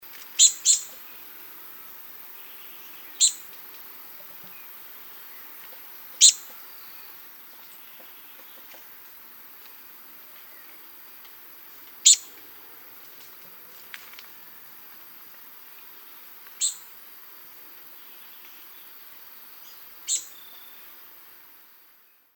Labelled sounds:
Golden-crowned Warbler (Basileuterus culicivorus)
- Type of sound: call
- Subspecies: auricapilla
- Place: Conceicao de Ibitipoca, MG, Brazil
- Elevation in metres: 1200
- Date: 2001-03-14 13:05